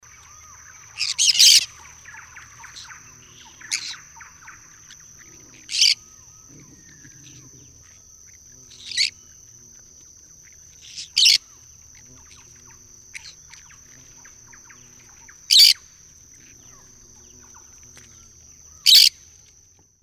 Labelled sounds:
Blaze-winged Parakeet (Pyrrhura devillei)
- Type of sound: call
- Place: Aquidauana, MS. Fazenda Aguapé, Brazil
- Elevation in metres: 128
- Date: 2004-07-16 07:33
- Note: Rough pasture in cerrado, beside gallery forest. Very quiet sounds and occasional louder calls from a group of 8 birds in a dead tree